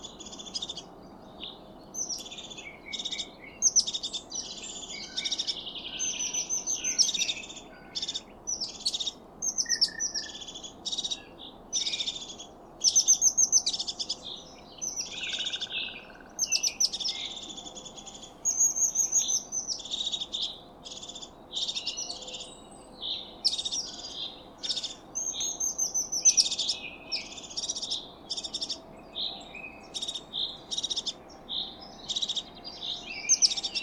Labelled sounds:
European Crested Tit (Lophophanes cristatus)